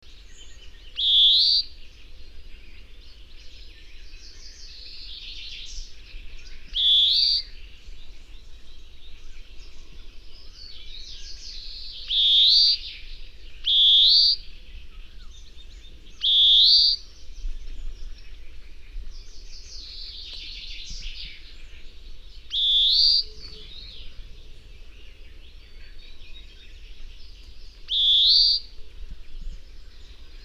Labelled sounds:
European Greenfinch (Chloris chloris)
- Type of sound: song, vibrato
- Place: Gmina Białowieża, Hajnówka County, Podlaskie Voivodeship, Poland
- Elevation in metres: 160
- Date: 2007-06-08 05:30